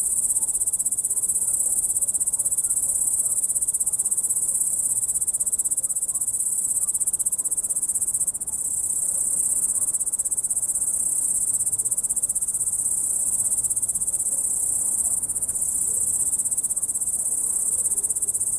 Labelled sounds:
Upland Green Bush-cricket (Tettigonia cantans)
- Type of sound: calling song